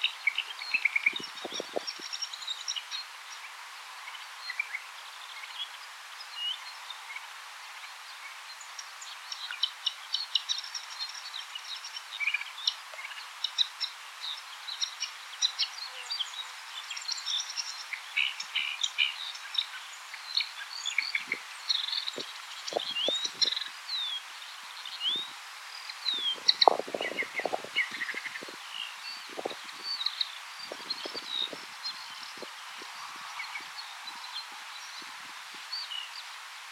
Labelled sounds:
Marsh Warbler (Acrocephalus palustris)
- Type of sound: song